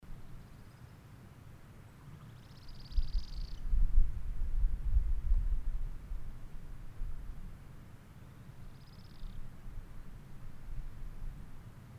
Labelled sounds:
Streak-backed Canastero (Asthenes wyatti)
- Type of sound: call
- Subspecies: sanctaemartae
- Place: Laguna #3, Complejo de Lagunas de Sevilla, Sierra Nevada de Santa Marta, Ciénaga, Magdalena, Colombia
- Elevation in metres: 3744
- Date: 2015-12-13 07:30